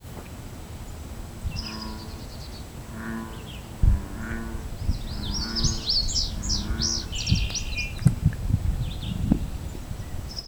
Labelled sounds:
American Bullfrog (Aquarana catesbeiana)
- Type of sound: advertisement call
- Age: adult
- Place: Castleberry, Big Creek, Cumming, GA, United States
- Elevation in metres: 320
- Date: 2011-04-23 11:00